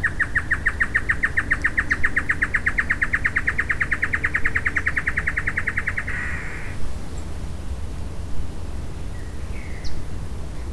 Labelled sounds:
Great Antshrike (Taraba major)
- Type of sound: song